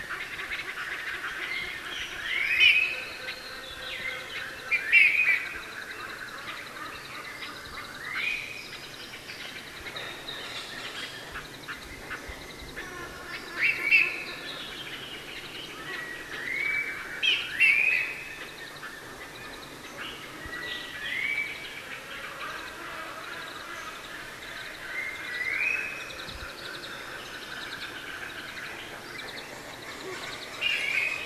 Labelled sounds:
Tanzanian Illadopsis (Illadopsis distans)